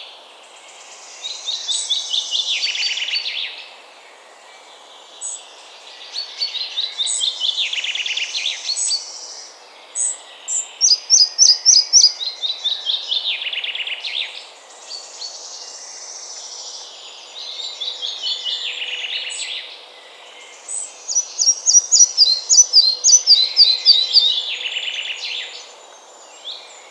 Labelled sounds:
Red-breasted Flycatcher (Ficedula parva)
- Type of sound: song